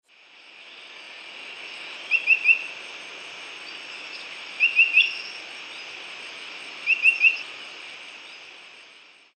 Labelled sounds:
Piratic Flycatcher (Legatus leucophaius)
- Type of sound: call, calls
- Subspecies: leucophaius
- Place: Esmeraldas: Playa de Oro, village and vicinity, Río Santiago, Ecuador
- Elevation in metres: 60